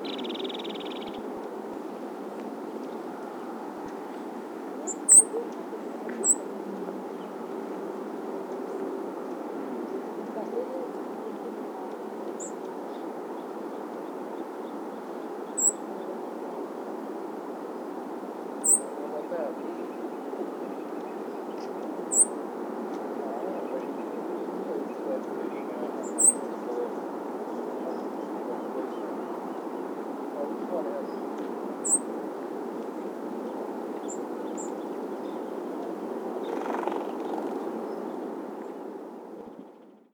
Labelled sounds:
Sooty Fox Sparrow (Passerella unalaschcensis)
- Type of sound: call